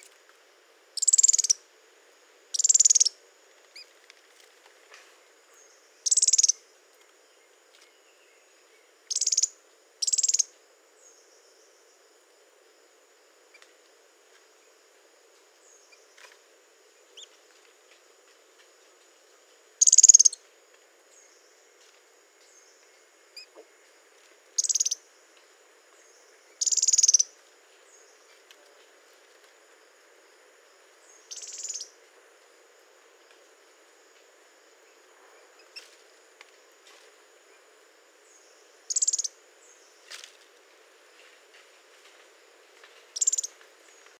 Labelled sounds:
Ornate Stipplethroat (Epinecrophylla ornata)